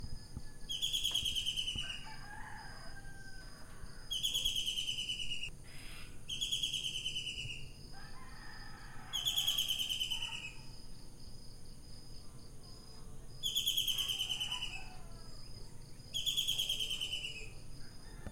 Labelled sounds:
White-throated Kingfisher (Halcyon smyrnensis)
- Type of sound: call
- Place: Luzon; Laguna Province; Mt. Makiling Forest Reserve, Philippines
- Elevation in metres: 120
- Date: 2015-02-01 07:00
- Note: forested area, bird not seen